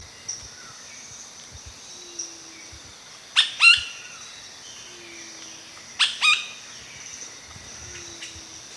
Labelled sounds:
White-eyed Foliage-gleaner (Automolus leucophthalmus)
- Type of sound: call
- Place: Boa Nova humid area, Bahia, Brazil
- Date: 2004-02-06 05:45
- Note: ID certainty 100%. (Archiv. tape 308 side B track 12 seq. A)